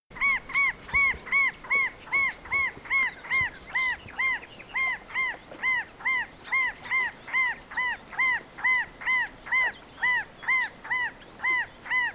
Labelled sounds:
African Jacana (Actophilornis africanus)
- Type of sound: call
- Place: Kilombero river (sailing on the river), near Ifakara bridge, Ulanga, Morogoro Region, Tanzania
- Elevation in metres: 245
- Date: 2019-06-29 13:12